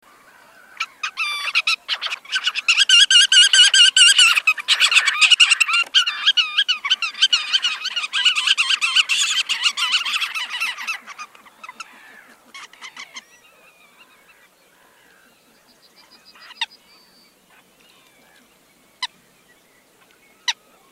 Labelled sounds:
Black-tailed Godwit (Limosa limosa)
- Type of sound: call, song
- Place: Sporovsky Reserve, Belarus
- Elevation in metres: 140
- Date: 2015-04-22 04:30